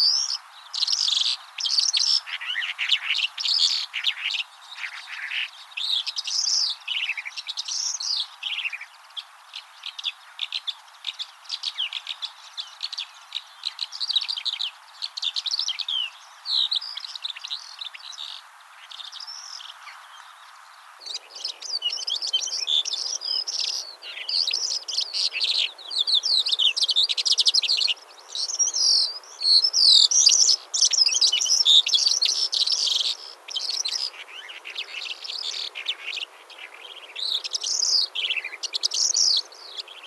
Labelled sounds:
Calandra Lark (Melanocorypha calandra)
- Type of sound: flight song